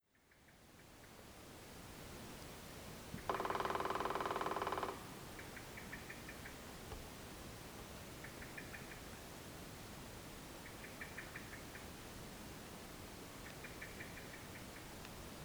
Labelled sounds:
Grey-headed Woodpecker (Picus canus)
- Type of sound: drumming
- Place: Kanaküla, Saarde Parish, Pärnu maakond, Estonia
- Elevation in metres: 40
- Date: 2020-03-22 18:30